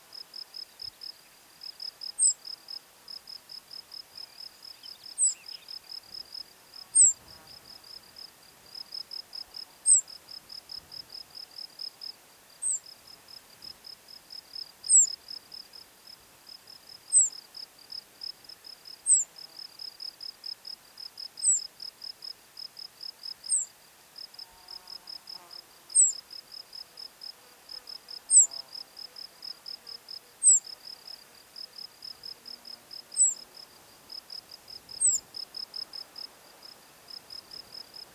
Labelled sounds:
Rock Bunting (Emberiza cia)
- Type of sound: alarm call